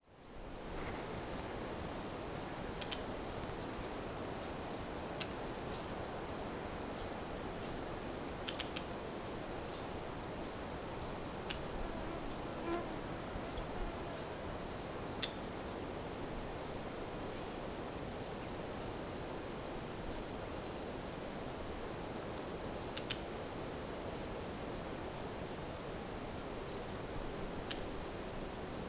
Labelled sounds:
Red-flanked Bluetail (Tarsiger cyanurus)
- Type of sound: alarm call, call
- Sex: female
- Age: juvenile
- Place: Mustarinta, Paljakka, Hyrynsalmi, Kainuu, Finland
- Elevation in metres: 360
- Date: 2021-07-15 09:30
- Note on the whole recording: Female and youngsters alarming